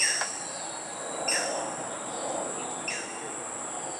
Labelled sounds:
Striated Heron (Butorides striata)
- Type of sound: flight call
- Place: Taman Wisata Alam Mangrove Angke Kapuk, Indonesia
- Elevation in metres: 0
- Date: 2019-06-23 08:30
- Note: Made as individual was flying away HPF applied